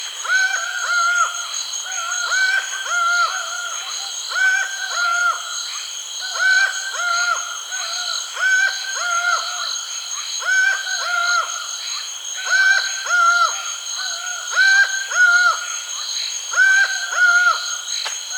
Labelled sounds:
Laughing Falcon (Herpetotheres cachinnans)
- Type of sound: song
- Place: Mana Dulce, Cundinamarca, Colombia
- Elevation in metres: 380
- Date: 2020-04-15 17:30